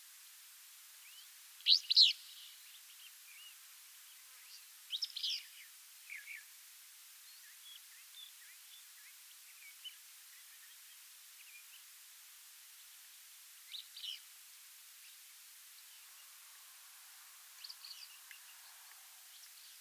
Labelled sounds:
Willow Flycatcher (Empidonax traillii)